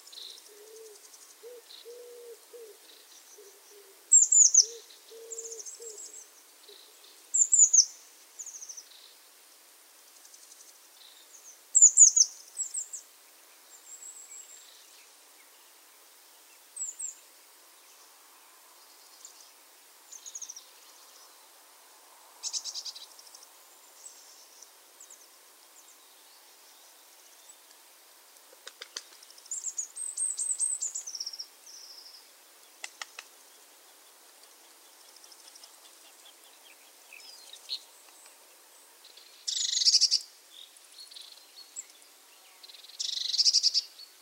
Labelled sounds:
Eurasian Blue Tit (Cyanistes caeruleus)